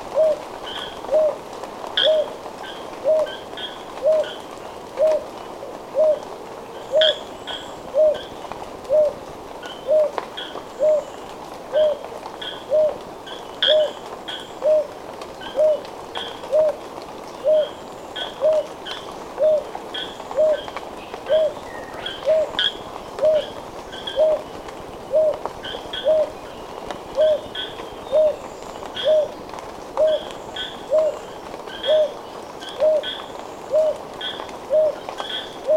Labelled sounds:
Bronze Ground Dove (Pampusana beccarii)
- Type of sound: song